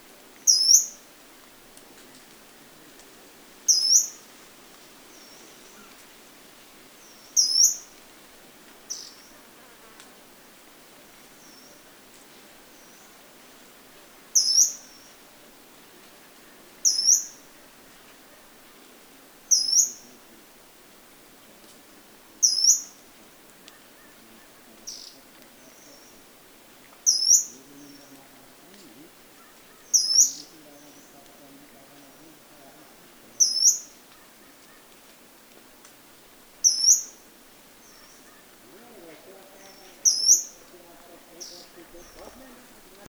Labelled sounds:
Ochre-lored Flatbill (Tolmomyias flaviventris)
- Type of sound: canto